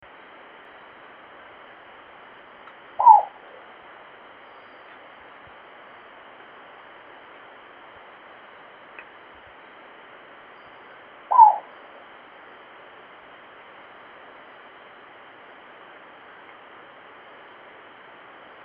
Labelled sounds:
Collared Scops Owl (Otus lettia)
- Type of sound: song
- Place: Doi Inthanon National Park, Mr Daeng, Thailand
- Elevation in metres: 1300
- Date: 2012-03-26